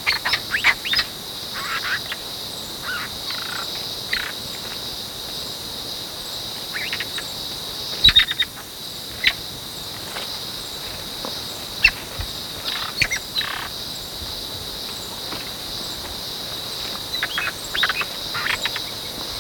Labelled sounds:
Ashy-headed Laughingthrush (Argya cinereifrons)
- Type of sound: call